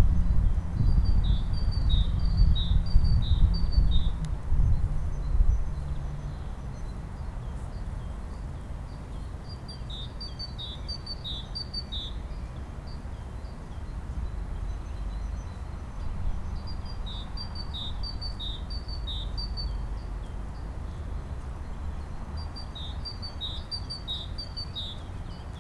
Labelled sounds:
Great Tit (Parus major)
- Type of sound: song